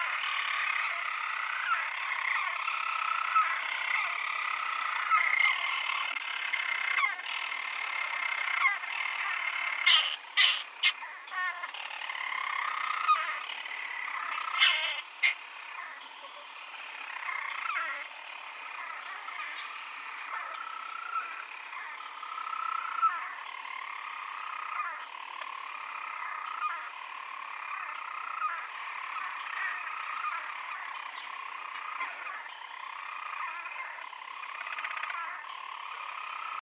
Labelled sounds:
European Storm Petrel (Hydrobates pelagicus)
- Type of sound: song